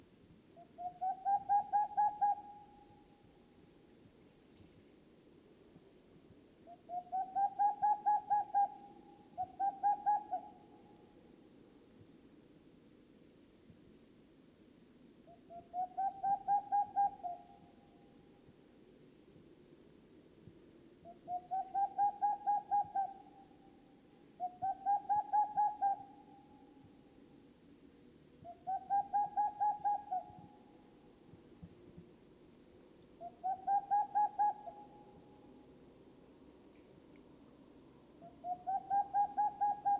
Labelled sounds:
Boreal Owl (Aegolius funereus)
- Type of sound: song
- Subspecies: funereus
- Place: Sainte-Croix, Jura-Nord vaudois, Vaud, Switzerland
- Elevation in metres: 1200
- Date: 2017-02-25 18:30